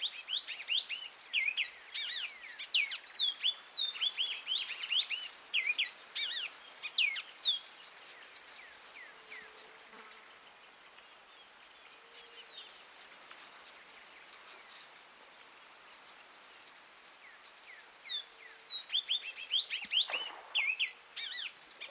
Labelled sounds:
Great-billed Seed Finch (Sporophila maximiliani)
- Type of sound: song